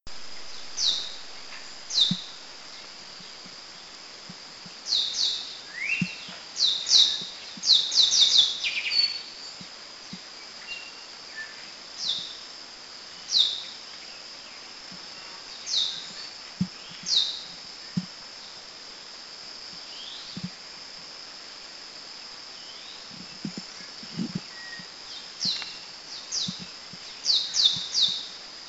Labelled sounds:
Apo Myna (Goodfellowia miranda)
- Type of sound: call, song
- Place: Mount Kitanglad, Mindanao, Philippines
- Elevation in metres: 1700
- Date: 2010-02-15 09:00